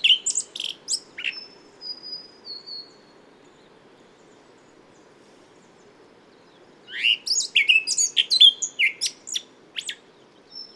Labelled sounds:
Himalayan Thrush (Zoothera salimalii)
- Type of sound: song